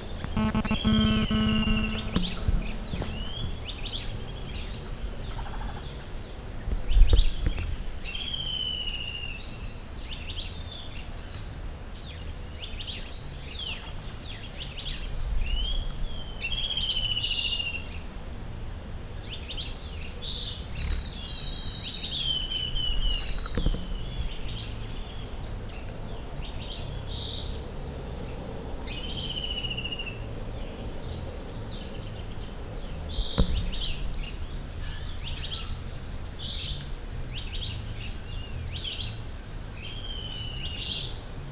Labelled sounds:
Sooty-headed Tyrannulet (Phyllomyias griseiceps)
- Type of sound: song